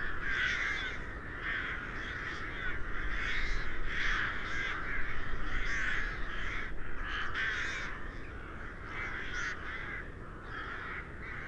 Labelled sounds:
Rook (Corvus frugilegus)